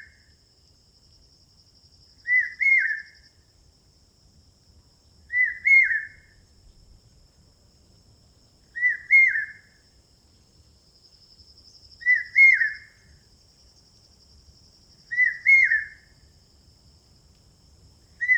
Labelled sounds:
Common Hawk-Cuckoo (Hierococcyx varius)
- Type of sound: song